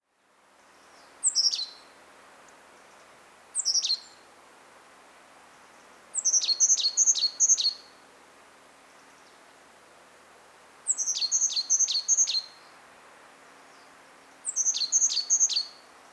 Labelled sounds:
African Blue Tit (Cyanistes teneriffae)
- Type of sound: alarm call, call, song
- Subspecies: ultramarinus
- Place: Forêt de Rafraf, Rafraf, Ras Jebel, Gouvernorat de Bizerte, Tunisia
- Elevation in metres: 40
- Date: 2015-11-12 08:45